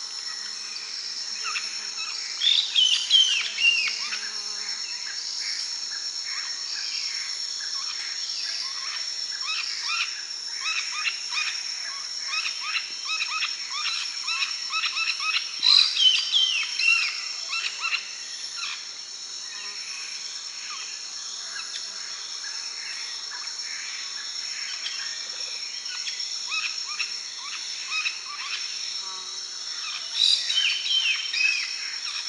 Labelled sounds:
White-bellied Parrot (Pionites leucogaster)
- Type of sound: call